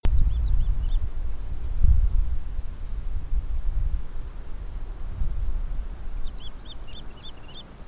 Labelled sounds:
Woodlark (Lullula arborea)
- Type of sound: flight call
- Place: Noordwijkerhout, Noordwijkerhout, Zuid-Holland, Netherlands
- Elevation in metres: 10
- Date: 2020-09-27 09:00